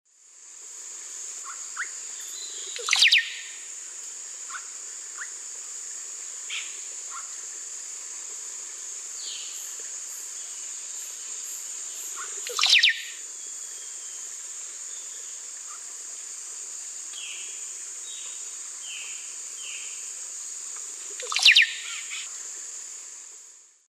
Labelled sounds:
Russet-backed Oropendola (Psarocolius angustifrons)
- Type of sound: call, song
- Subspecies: angustifrons
- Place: Sucumbíos: 'La Selva Jungle Lodge', n bank Río Napo, Ecuador
- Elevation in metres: 220